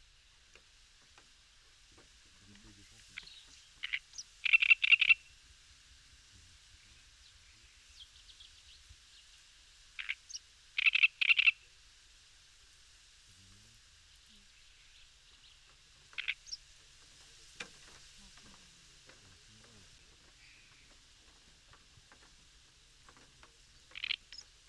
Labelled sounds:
Great Reed Warbler (Acrocephalus arundinaceus)
- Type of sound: song